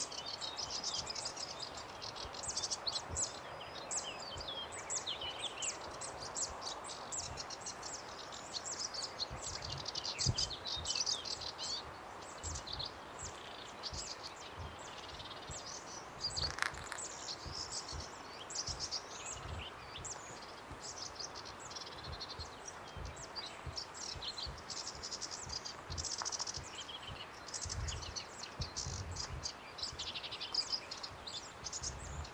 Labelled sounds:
Sedge Warbler (Acrocephalus schoenobaenus)
- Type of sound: song